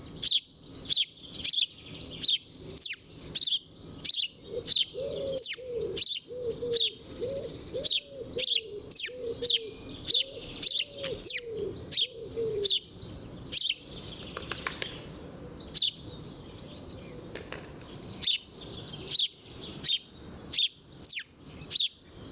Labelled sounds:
House Sparrow (Passer domesticus)